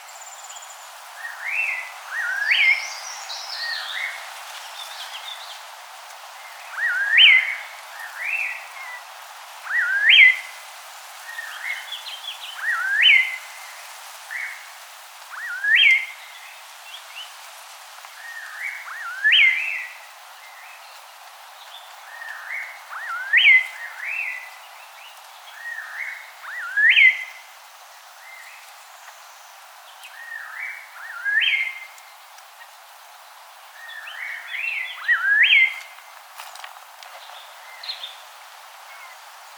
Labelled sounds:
Assam Laughingthrush (Trochalopteron chrysopterum)
- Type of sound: song